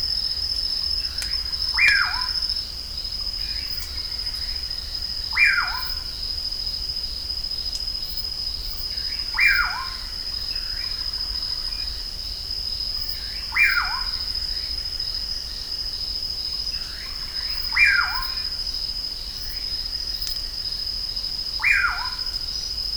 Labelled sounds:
Pauraque (Nyctidromus albicollis)
- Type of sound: song